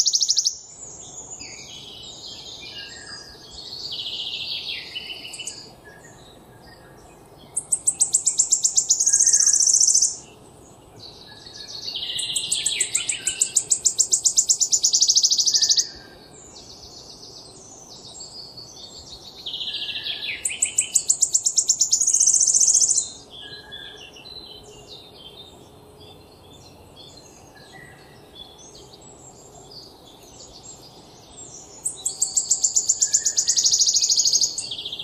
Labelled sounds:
Wood Warbler (Phylloscopus sibilatrix)
- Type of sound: song